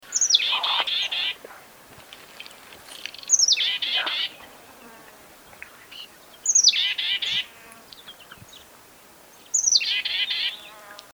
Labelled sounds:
Acacia Tit (Melaniparus thruppi)
- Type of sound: call
- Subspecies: thruppi
- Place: Filtu area, Oromia, Ethiopia
- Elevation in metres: 1400
- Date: 2015-12-18